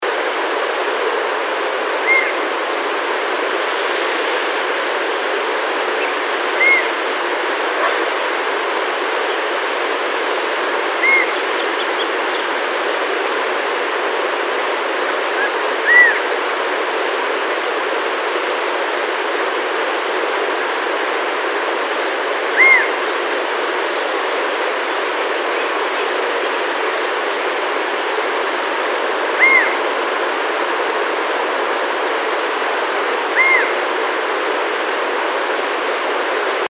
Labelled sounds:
California Quail (Callipepla californica)
- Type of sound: song
- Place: Mix Canyon, Solano County, California, United States
- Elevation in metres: 280
- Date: 2023-05-09 06:53
- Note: stream noise